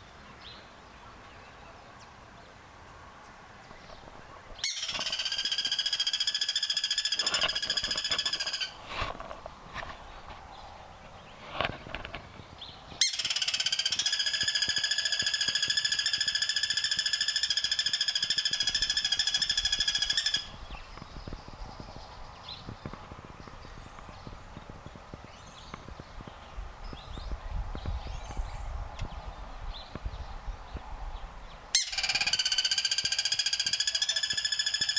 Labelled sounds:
Crested Barbet (Trachyphonus vaillantii)
- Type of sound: call